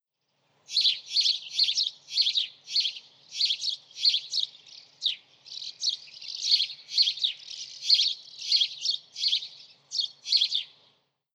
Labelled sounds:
House Sparrow (Passer domesticus)
- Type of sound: call
- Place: Umeå stad, Västerbottens län, Sweden
- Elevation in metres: 10
- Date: 2021-06-26 13:00